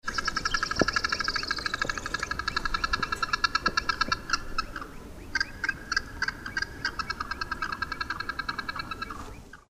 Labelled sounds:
Andean Goose (Chloephaga melanoptera)
- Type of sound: song
- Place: Abra Malaga (Polylepis woodland), Peru
- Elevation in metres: 4000
- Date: 2011-11-12 6:00